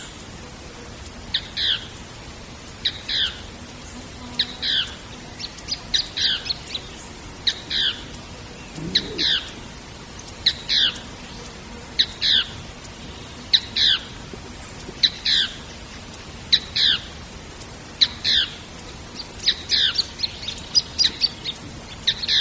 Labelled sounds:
White-browed Tapaculo (Scytalopus superciliaris)
- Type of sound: song